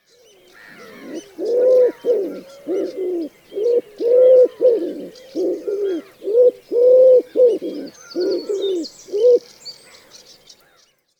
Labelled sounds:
Common Wood Pigeon (Columba palumbus)
- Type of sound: song
- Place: Maldon District (near Tolleshunt D'Arcy), Essex, England, United Kingdom
- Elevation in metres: 10
- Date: 2014-06-23 07:00